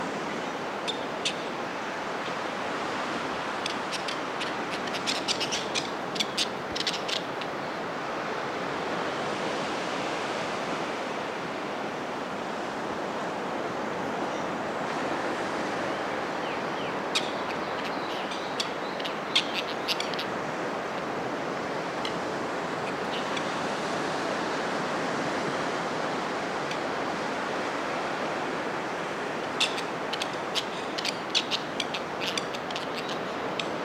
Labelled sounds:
White-tailed Tropicbird (Phaethon lepturus)
- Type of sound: flight call
- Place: Pagué, Príncipe (at the Belo Monte viewpoint above Banana beach), Sao Tome
- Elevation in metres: 30
- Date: 2016-07-12 12:00